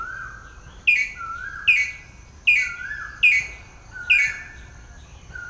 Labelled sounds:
Greater Racket-tailed Drongo (Dicrurus paradiseus)
- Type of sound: call
- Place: Manipal, India
- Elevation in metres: 80
- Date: 2012-10-13 08:00
- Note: Typical doorbell sound